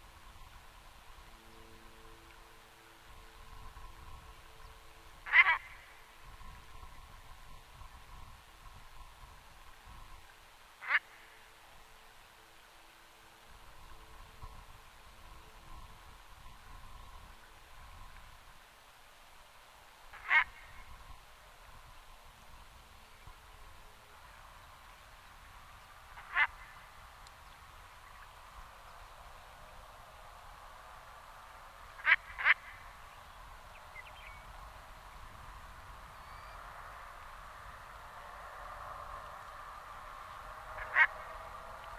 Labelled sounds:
White-faced Ibis (Plegadis chihi)
- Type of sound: call